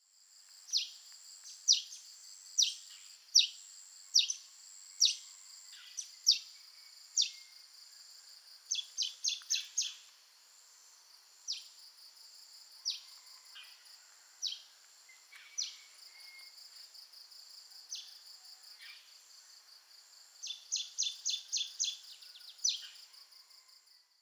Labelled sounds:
Rufescent Prinia (Prinia rufescens)
- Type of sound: call
- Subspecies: beavani
- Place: Than Khok Maa, Vientiane Prefecture, Laos
- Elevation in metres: 220
- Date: 2020-05-08 06:00
- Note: 3-4 birds together on edge of forest patch